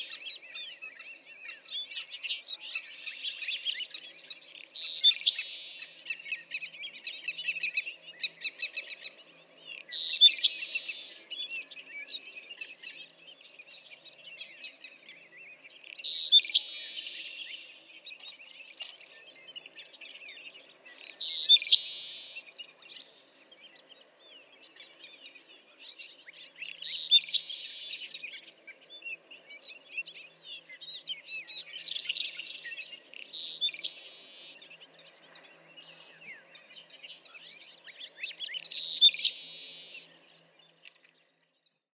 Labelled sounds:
Seaside Sparrow (Ammospiza maritima)
- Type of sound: song